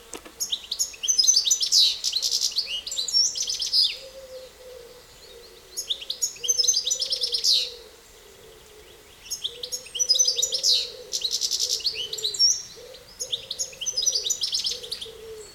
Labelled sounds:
European Goldfinch (Carduelis carduelis)
- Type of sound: song
- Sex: male
- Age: adult
- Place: Plourhan, Côtes-d'Armor, Bretagne, France
- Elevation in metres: 80
- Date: 2020-07-19 08:30
- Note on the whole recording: in the garden